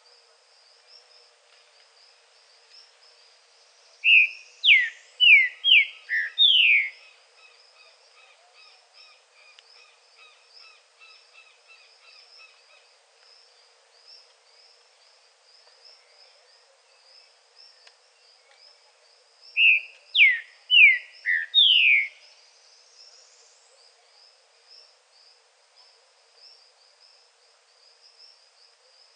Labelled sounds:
Green-winged Saltator (Saltator similis)
- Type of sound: song